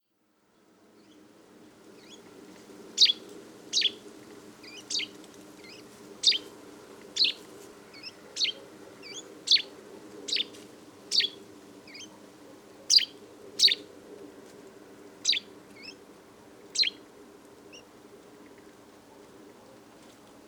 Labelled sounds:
Cetti's Warbler (Cettia cetti)
- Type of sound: call, song
- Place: Treviso, Veneto, Italy
- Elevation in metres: 10
- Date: 2012-01-22 09:30